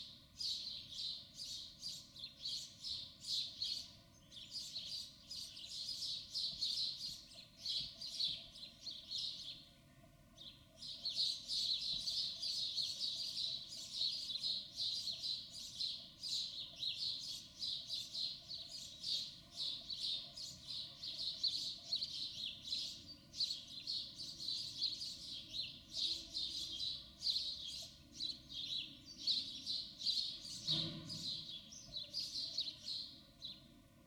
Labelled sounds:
House Sparrow (Passer domesticus)